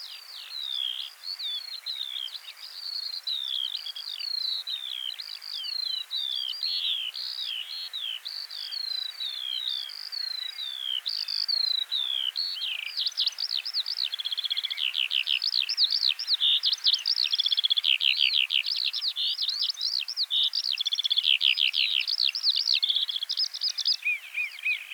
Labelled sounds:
Eurasian Skylark (Alauda arvensis)
- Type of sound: song